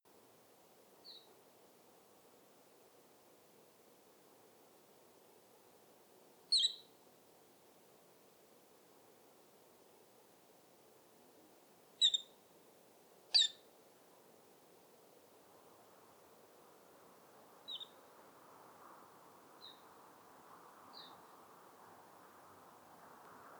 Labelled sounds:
Eurasian Coot (Fulica atra)
- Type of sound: aberrant, flight call
- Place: Arnhem, Arnhem, Gelderland, Netherlands
- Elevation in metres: 10
- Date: 2017-03-27 23:27